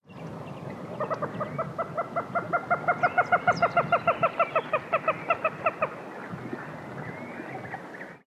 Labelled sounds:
Common Gallinule (Gallinula galeata)
- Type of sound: call
- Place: Junin Lake, Junín, Peru
- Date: 2008-08-01 06:30
- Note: ID certainty 100%. (Archiv. tape 535 side A track 22 seq. A)